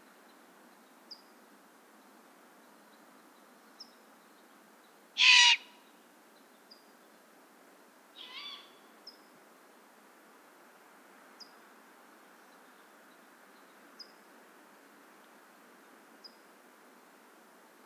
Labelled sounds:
Great Horned Owl (Bubo virginianus)